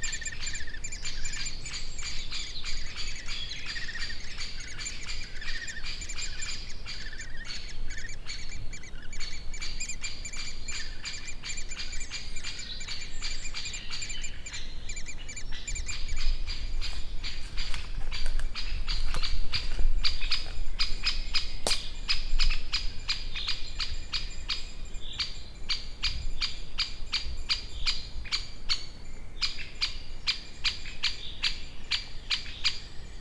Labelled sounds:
Great Spotted Woodpecker (Dendrocopos major)